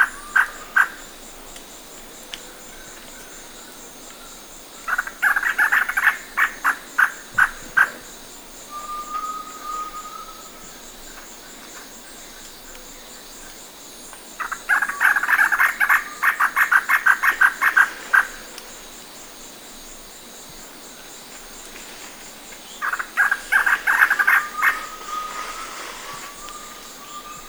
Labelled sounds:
Bananal Antbird (Cercomacra ferdinandi)
- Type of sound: canto